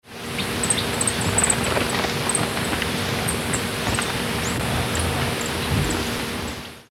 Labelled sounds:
Pearled Treerunner (Margarornis squamiger)
- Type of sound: call
- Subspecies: perlatus
- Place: Morona-Santiago: Páramo de Matanga, Ecuador
- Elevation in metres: 3100
- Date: 1996-02-09 07:32